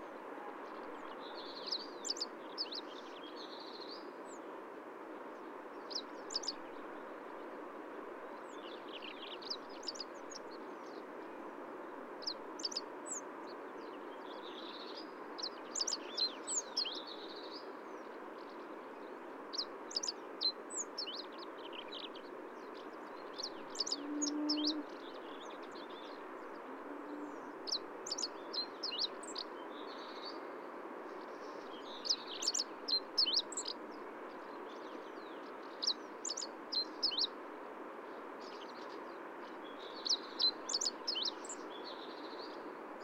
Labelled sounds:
Godlewski's Bunting (Emberiza godlewskii)